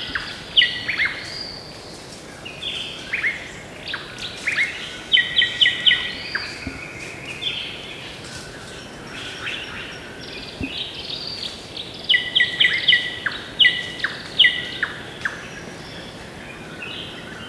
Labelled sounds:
Greater Racket-tailed Drongo (Dicrurus paradiseus)
- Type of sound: song